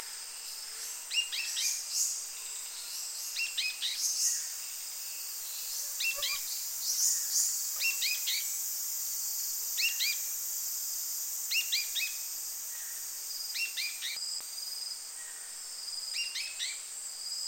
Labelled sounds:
Yellow-browed Antbird (Hypocnemis hypoxantha)
- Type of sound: call
- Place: Alto Japurá, margem esquerda., Brazil
- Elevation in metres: 120
- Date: 2014-09-12 14:00